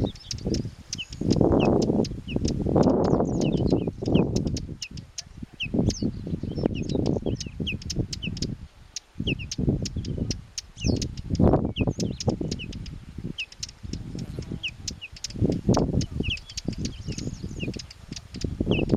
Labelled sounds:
Whinchat (Saxicola rubetra)
- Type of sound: song